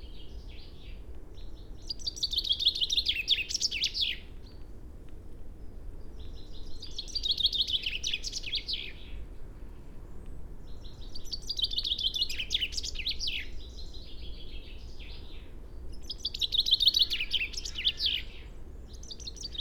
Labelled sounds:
Common Chaffinch (Fringilla coelebs)